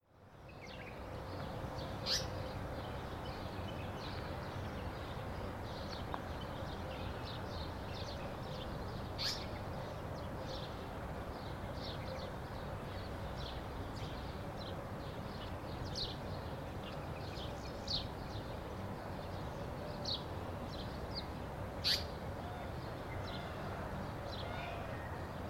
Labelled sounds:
Indian Paradise Flycatcher (Terpsiphone paradisi)
- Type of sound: call
- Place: Mushreef Palace Gardens, United Arab Emirates
- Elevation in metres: 10
- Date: 2020-04-09 18:00
- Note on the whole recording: Calling at close range, hidden in dense exotic shrub and then seen when flew into more open tree. Same vagrant individual as featured at XC523459